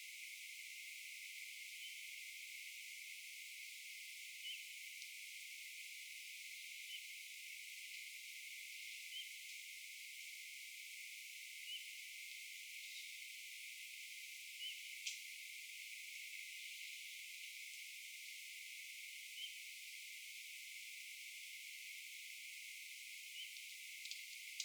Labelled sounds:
Little Ringed Plover (Charadrius dubius)